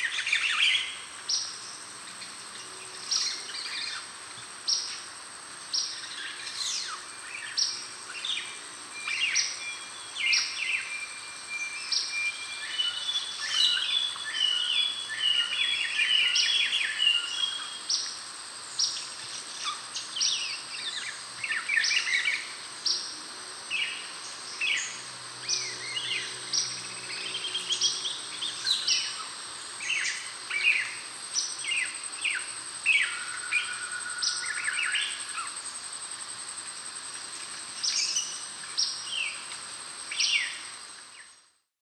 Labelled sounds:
Scarlet-rumped Cacique (Cacicus microrhynchus)
- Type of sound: call